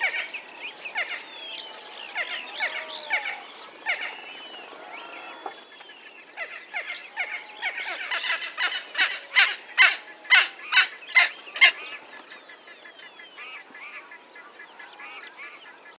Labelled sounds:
Giant Kingfisher (Megaceryle maxima)
- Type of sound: call
- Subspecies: maxima
- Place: Aloe Canyons area, Swellendam Local Municipality, Overberg District Municipality, Western Cape, South Africa
- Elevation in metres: 90
- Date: 2019-11-19 06:00